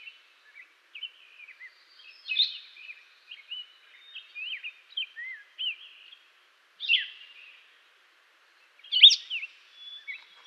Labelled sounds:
Plumbeous Vireo (Vireo plumbeus)
- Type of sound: song